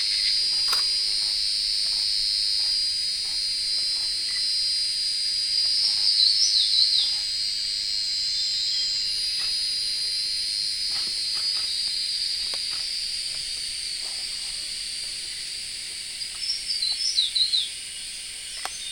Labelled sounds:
Limestone Leaf Warbler (Phylloscopus calciatilis)
- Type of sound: song